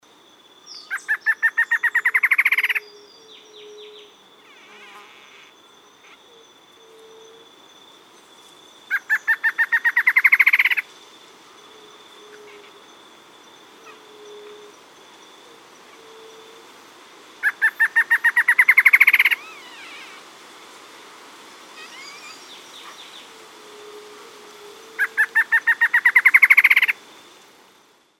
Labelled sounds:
Bolivian Slaty Antshrike (Thamnophilus sticturus)
- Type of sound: Song
- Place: Corumbá, MS, Brazil
- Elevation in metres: 150
- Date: 2000-01-16 7:08
- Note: Humid forest. After playback